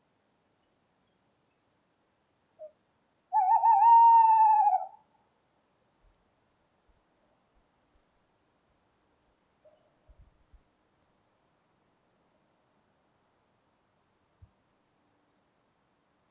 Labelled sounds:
Tawny Owl (Strix aluco)